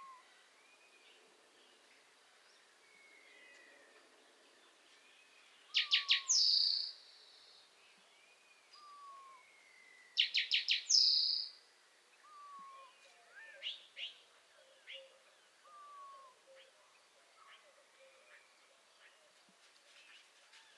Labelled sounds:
Montezuma Quail (Cyrtonyx montezumae)
- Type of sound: call